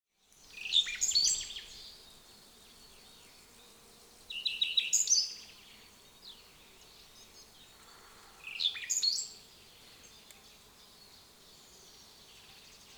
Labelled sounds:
Common Redstart (Phoenicurus phoenicurus)
- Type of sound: song
- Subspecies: samamisicus
- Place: Darkesh, Maneh Va Samalqan, North Khorasan Province, Iran
- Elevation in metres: 1800
- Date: 2022-04-30 08:50